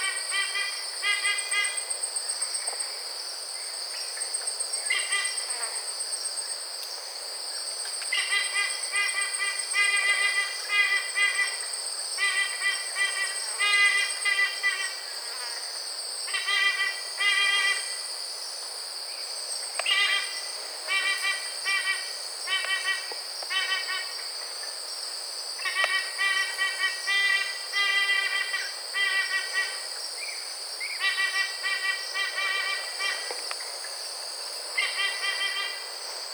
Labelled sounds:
Yellow-casqued Hornbill (Ceratogymna elata)
- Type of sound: call